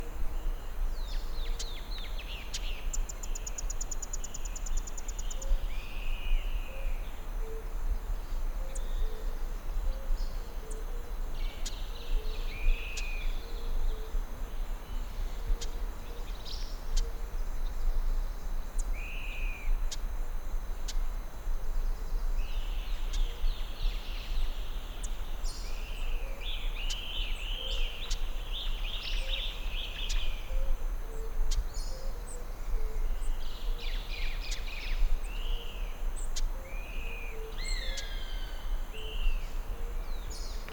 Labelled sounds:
Golden-hooded Tanager (Stilpnia larvata)
- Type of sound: call, song
- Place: Cayo; Mountain Pine Ridge Forest Reserve, San Miguel Line, Belize
- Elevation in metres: 410
- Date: 2016-05-12 07:30
- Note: Atop dead tree in mature pine forest edge. Song at 2.9s - 5.5s. Field Number: BZ2016 JRS 076